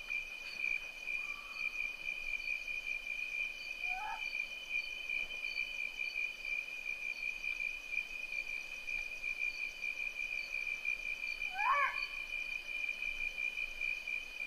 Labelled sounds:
Little Owl (Athene noctua)